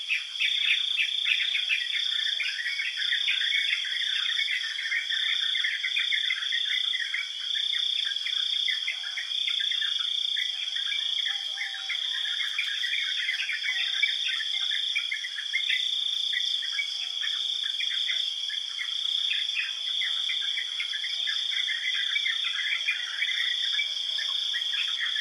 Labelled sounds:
Yellow-vented Bulbul (Pycnonotus goiavier)